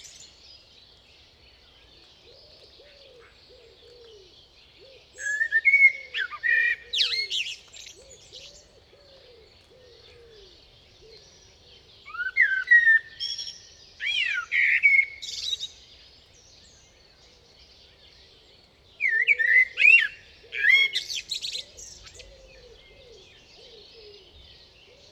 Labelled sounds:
Common Blackbird (Turdus merula)
- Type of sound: song